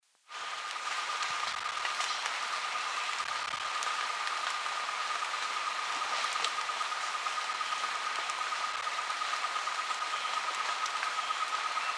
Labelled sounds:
Barred Antthrush (Chamaeza mollissima)
- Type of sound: song
- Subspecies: mollissima
- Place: La Suiza (sendero El Manzano), SFF Otun/Quimbaya, corregimiento La Florida, Pereira, Risaralda, Colombia
- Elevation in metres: 1700
- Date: 1999-03-19 12:00